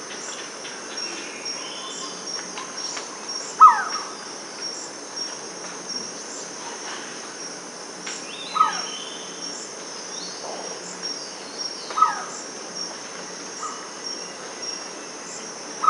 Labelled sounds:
Bornean Banded Pitta (Hydrornis schwaneri)
- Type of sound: song